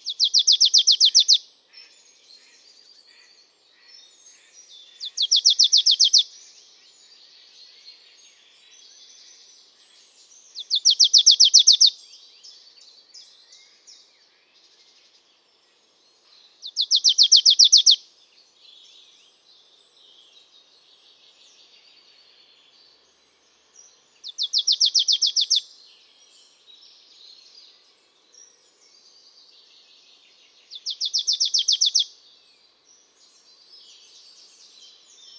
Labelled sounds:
Marsh Tit (Poecile palustris)
- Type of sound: song